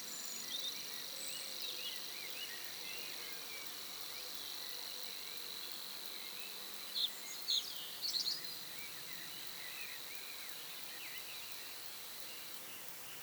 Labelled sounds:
Savi's Warbler (Locustella luscinioides)